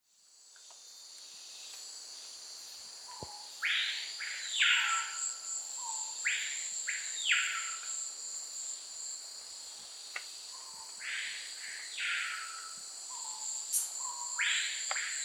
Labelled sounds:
Screaming Piha (Lipaugus vociferans)
- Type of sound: song
- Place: Leticia, Amazonas, Colombia
- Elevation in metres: 120
- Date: 2016-01-18 10:00